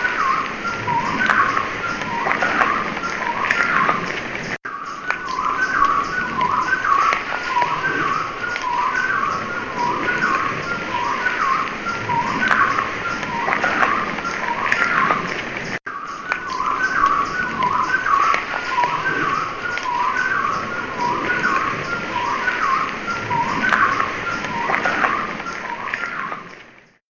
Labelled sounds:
Dark-backed Wood Quail (Odontophorus melanonotus)
- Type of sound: song